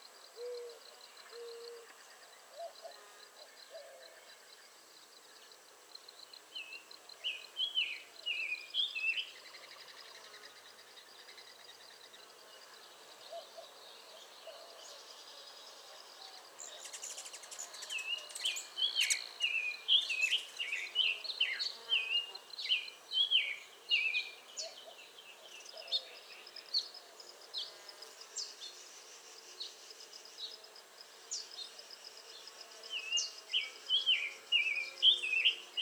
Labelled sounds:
Summer Tanager (Piranga rubra)
- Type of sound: song